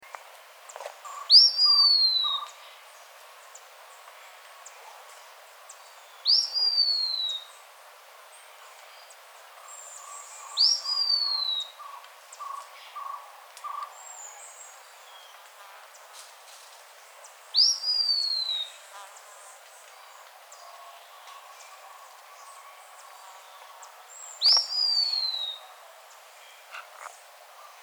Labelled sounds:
Cuban Pewee (Contopus caribaeus)
- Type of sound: song
- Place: Los Hondones (approximate), Matanzas Province, Cuba
- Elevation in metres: 15
- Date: 2011-02-18 08:44